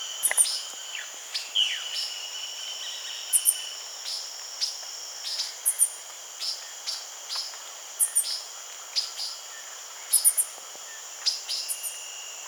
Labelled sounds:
White-bellied Dacnis (Dacnis albiventris)
- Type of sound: call
- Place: Pico da Caboclo, Brazil
- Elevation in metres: 80
- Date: 2020-10-06 09:30